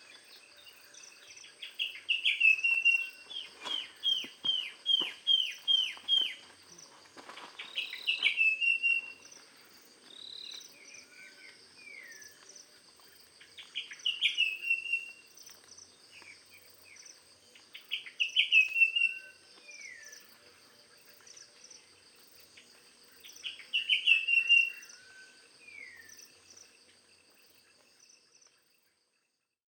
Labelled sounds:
Puvel's Illadopsis (Illadopsis puveli)
- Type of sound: song